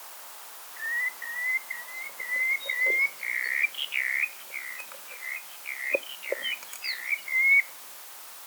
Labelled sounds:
Surfbird (Calidris virgata)
- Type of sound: call, song
- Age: adult
- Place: Surfbird spot, upper Atigun River area, United States
- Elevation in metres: 1400
- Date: 2022-06-01 09:00
- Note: Documentation purposes. Heavily processed, bird was very far away